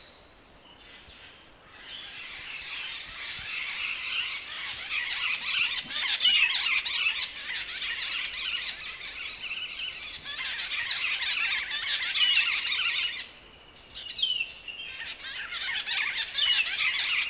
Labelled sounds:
Large Cuckooshrike (Coracina macei)
- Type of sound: flight call
- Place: Sabsadao Station, Thablan National Park, Thailand
- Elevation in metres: 280
- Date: 2014-03-11 08:45